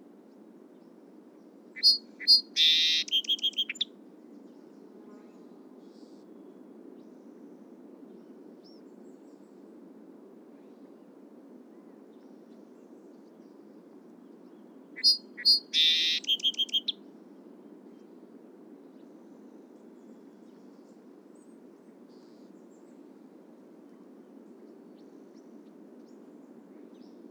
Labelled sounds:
Song Sparrow (Melospiza melodia)
- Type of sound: song